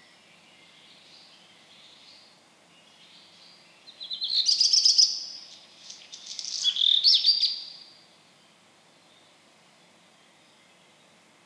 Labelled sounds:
Black Redstart (Phoenicurus ochruros)
- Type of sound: nocturnal flight call